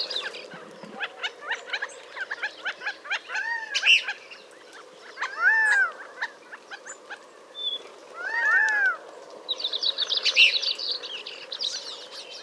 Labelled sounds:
Gambel's Quail (Callipepla gambelii)